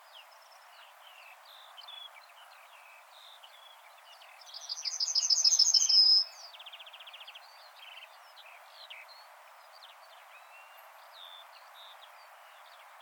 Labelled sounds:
Yellowhammer (Emberiza citrinella)
- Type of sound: song